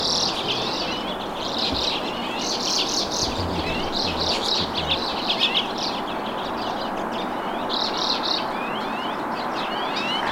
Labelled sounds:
Common Redpoll (Acanthis flammea)
- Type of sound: call, song
- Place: 14th & Elm, Whitehorse, Yukon, Yukon Territory, Canada
- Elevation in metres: 700
- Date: 2018-03-17 12:17
- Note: Recorded in a yard where the redpolls were visiting feeders. Several birds were vocalizing. Equipment: Sony PCM-M10 recorder and a Sennheiser ME67 microphone